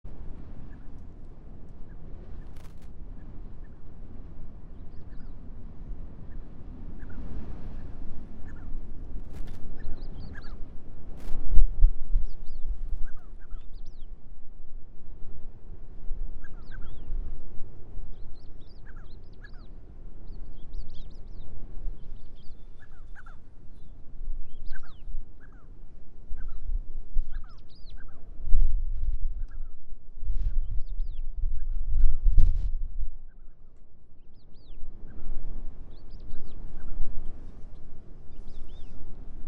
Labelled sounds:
Spotted Sandgrouse (Pterocles senegallus)
- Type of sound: flight call
- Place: Gleb Jdiane, Western Sahara, Morocco
- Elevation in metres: 60
- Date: 2017-03-13 09:30
- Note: Flight calls from a pair (probably the same as in XC360630) visiting a watering area, gradually fading into the distance